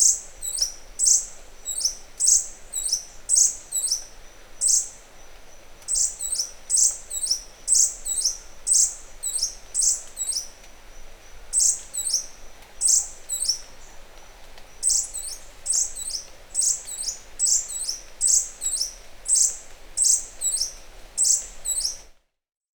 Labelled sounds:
Great-billed Hermit (Phaethornis malaris)
- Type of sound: song